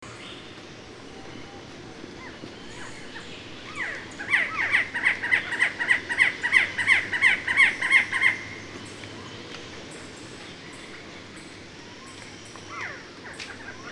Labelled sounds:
White-tipped Quetzal (Pharomachrus fulgidus)
- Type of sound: call, song
- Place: Henri Pittier National Park, Mario Briceno Iragorry, Aragua, Venezuela
- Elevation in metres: 1200
- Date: 2009-02-11 07:00